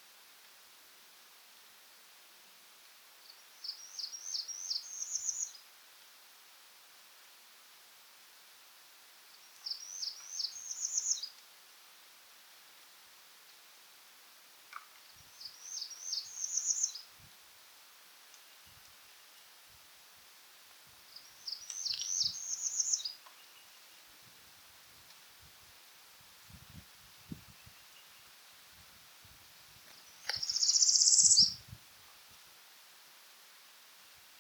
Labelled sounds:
Northern Parula (Setophaga americana)
- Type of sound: song